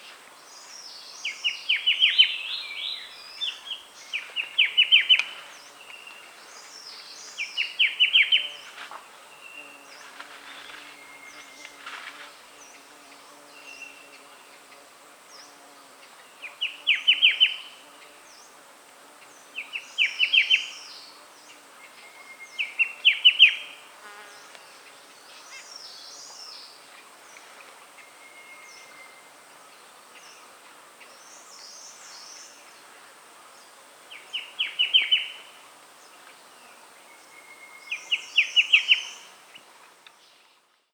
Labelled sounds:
Blyth's Shrike-babbler (Pteruthius aeralatus)
- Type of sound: song